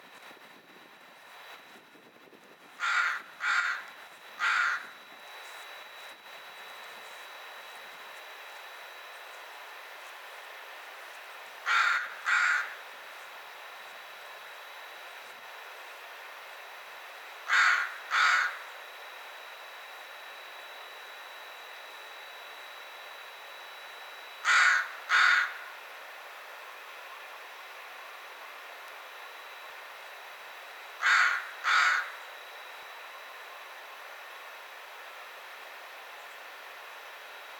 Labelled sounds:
American Crow (Corvus brachyrhynchos)
- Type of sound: call
- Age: adult
- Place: Vancouver Island (near Victoria), Capital, British Columbia, Canada
- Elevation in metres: 0
- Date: 2021-03-07 17:15
- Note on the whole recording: Natural calls of single individual perched about 5 meters above ground at top of sparsely-leafed tree, about 20 meters away from ocean